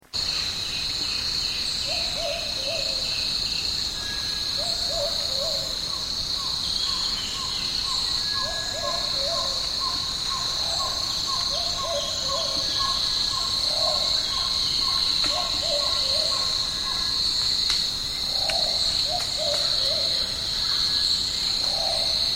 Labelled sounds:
Plumbeous Pigeon (Patagioenas plumbea)
- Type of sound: song
- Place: Sachavacayoc Lodge, Tambopata, Peru
- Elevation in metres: 270
- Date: 2003-10-06 6:40